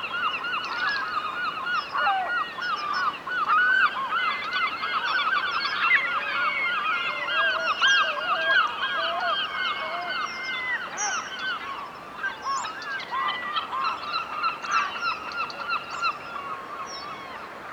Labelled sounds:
European Herring Gull (Larus argentatus)
- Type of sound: nocturnal flight call